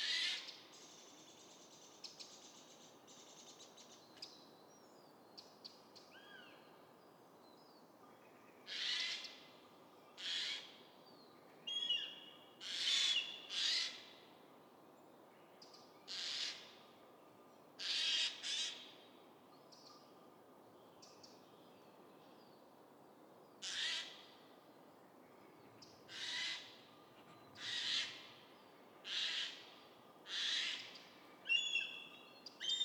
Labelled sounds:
Eurasian Jay (Garrulus glandarius)